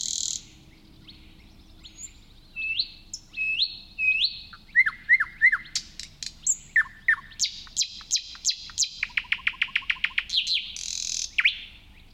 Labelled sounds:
Thrush Nightingale (Luscinia luscinia)
- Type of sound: song